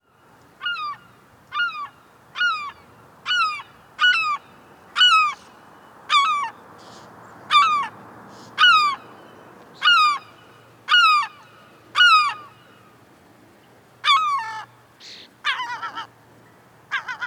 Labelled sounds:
Glaucous Gull (Larus hyperboreus)
- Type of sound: call
- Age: adult
- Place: Saint John, Saint John County, New Brunswick, Canada
- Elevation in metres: 10
- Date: 2019-06-01 13:00
- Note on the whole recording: Audio Technica AT875r. Mono. Fairly close single bird encounter